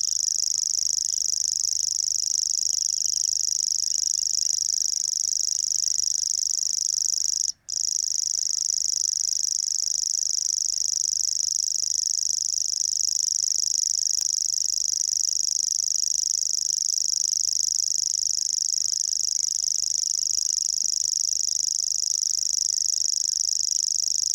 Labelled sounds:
Common Grasshopper Warbler (Locustella naevia)
- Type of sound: song